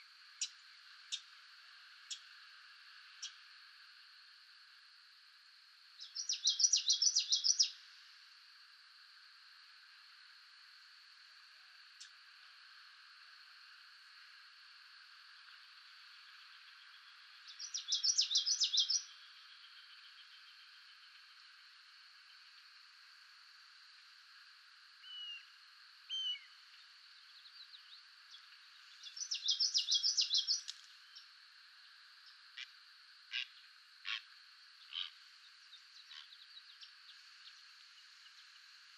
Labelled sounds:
Common Yellowthroat (Geothlypis trichas)